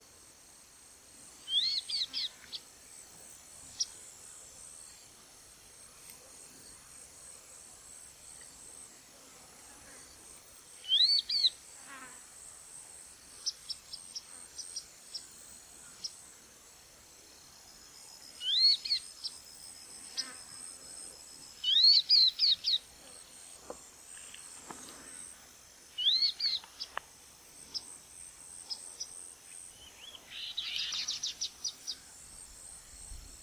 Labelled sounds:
Chestnut-capped Babbler (Timalia pileata)
- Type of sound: call, song
- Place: Maguri-Motapung Beel, Assam, India
- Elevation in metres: 110
- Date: 2015-11-21 15:00
- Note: A small flock of 6-7 birds